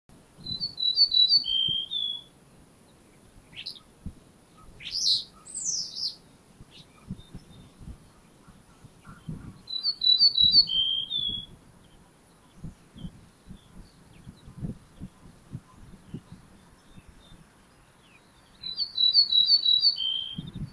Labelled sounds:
Ortolan Bunting (Emberiza hortulana)
- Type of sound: song
- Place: Oder-Spree (near Bad Saarow), Brandenburg, Germany
- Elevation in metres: 70
- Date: 2018-05-04 10:15